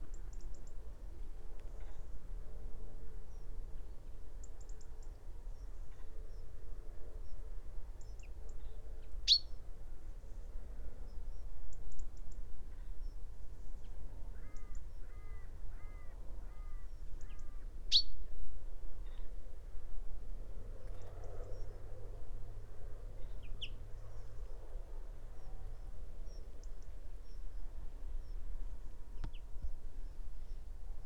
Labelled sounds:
Common Chaffinch (Fringilla coelebs)
- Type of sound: call